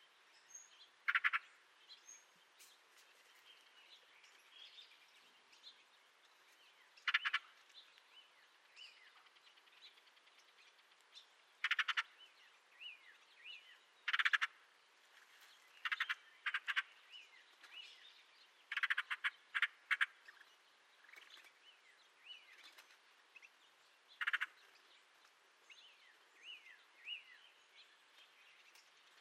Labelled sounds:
Curve-billed Thrasher (Toxostoma curvirostre)